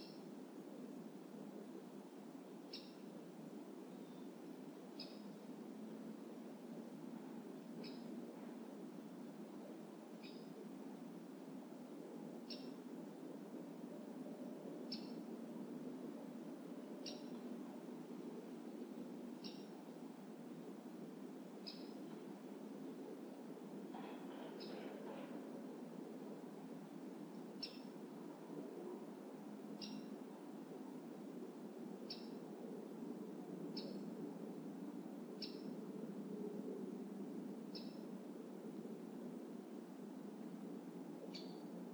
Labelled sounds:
Great Spotted Woodpecker (Dendrocopos major)
- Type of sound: alarm call